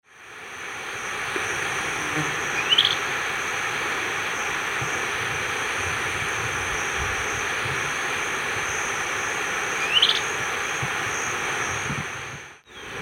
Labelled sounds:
Olive-chested Flycatcher (Myiophobus cryptoxanthus)
- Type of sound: call
- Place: Morona-Santiago: Limón-Santa Susana de Chiviaza road, Ecuador
- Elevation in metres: 1450
- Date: 1997-03-15 11:35